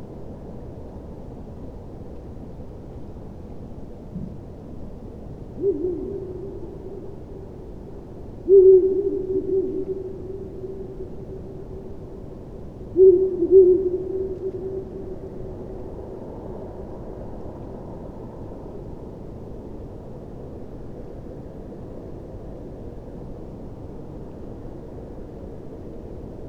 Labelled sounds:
Ural Owl (Strix uralensis)
- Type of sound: song